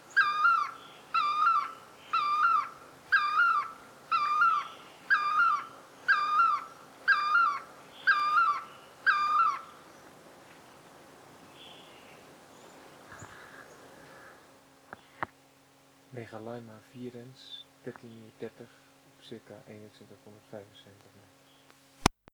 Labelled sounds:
Great Barbet (Psilopogon virens)
- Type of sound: song